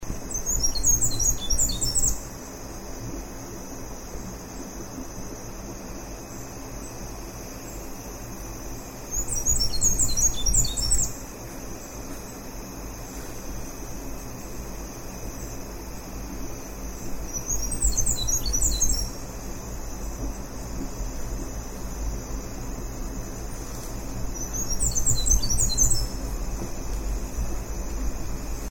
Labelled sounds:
Black-crowned White-eye (Zosterops atrifrons)
- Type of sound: song
- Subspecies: atrifrons
- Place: Sulawesi: above Poo Po near Kotamobagu, Indonesia
- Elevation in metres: 700
- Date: 2011-08-17 17:20
- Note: not seen singing but present. Identification based on comparison with other recordings of this species